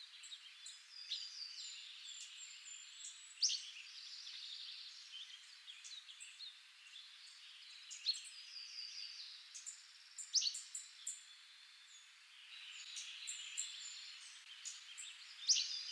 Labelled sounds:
Hammond's Flycatcher (Empidonax hammondii)